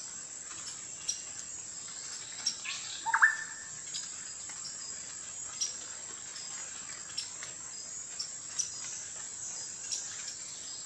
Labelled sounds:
Black-bellied Wren (Pheugopedius fasciatoventris)
- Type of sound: song